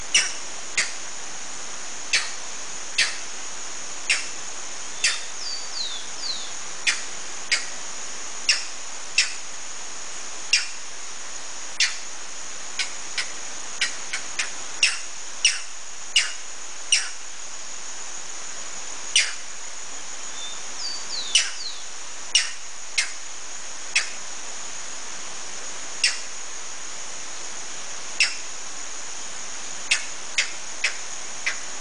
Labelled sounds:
Striated Heron (Butorides striata)
- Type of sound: call
- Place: Salete, Santa Catarina, Brazil
- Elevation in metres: 400
- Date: 2011-01-15 09:48